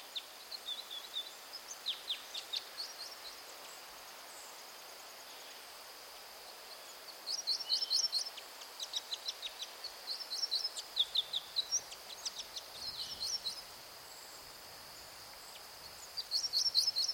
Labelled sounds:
Red Crossbill (Loxia curvirostra)